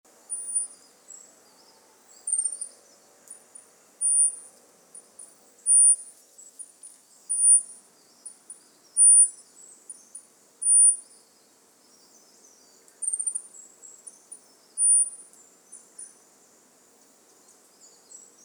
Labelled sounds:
Bornean Stubtail (Urosphena whiteheadi)
- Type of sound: song
- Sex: male
- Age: adult
- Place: Ranau District (near Kundasang), Bahagian Pantai Barat, Sabah, Malaysia
- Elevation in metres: 1600
- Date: 2023-08-09 10:49